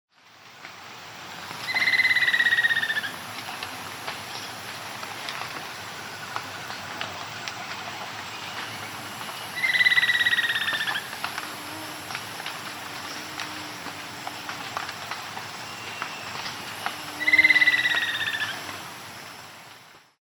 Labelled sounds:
Spot-crowned Antvireo (Dysithamnus puncticeps)
- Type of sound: call
- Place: Esmeraldas: Playa de Oro, village and vicinity, Río Santiago, Ecuador
- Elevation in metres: 260
- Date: 1997-09-15